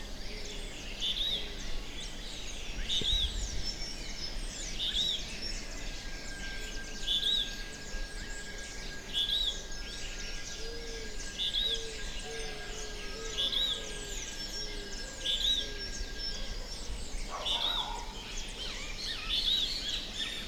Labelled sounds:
Yellow-bellied Elaenia (Elaenia flavogaster)
- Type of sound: dawn song